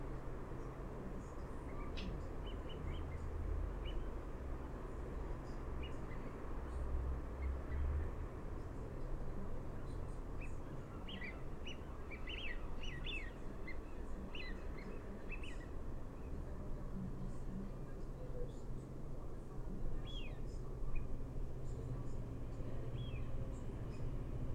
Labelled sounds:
Eurasian Wigeon (Mareca penelope)
- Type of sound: flight call, nocturnal flight call
- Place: Great Britain (near Winchester), Hampshire, England, United Kingdom
- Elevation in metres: 40
- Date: 2020-03-25 19:43